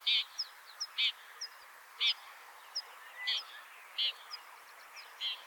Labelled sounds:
Red-backed Shrike (Lanius collurio)
- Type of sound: call
- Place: Rothenthurm SZ, Switzerland
- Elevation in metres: 897
- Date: 2010-06-24 08:00
- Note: Adult male calling, Tree Pipit in background uttering alarm call close to nest